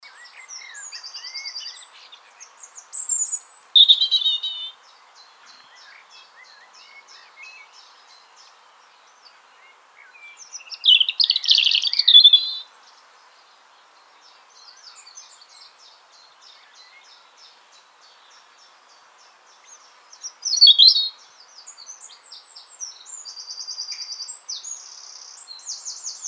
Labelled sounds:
European Robin (Erithacus rubecula)
- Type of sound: song
- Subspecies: melophilus
- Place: Hartley Woods, Sevenoaks District, Kent, England, United Kingdom
- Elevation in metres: 90
- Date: 2018-05-07 10:29